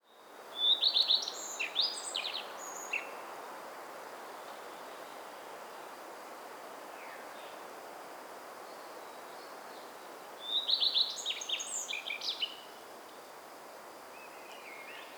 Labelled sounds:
Common Redstart (Phoenicurus phoenicurus)
- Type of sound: song
- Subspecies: phoenicurus
- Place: Termes, Lozère, Languedoc-Roussillon Midi-Pyrénées, France
- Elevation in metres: 1100
- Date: 2016-06-26 16:05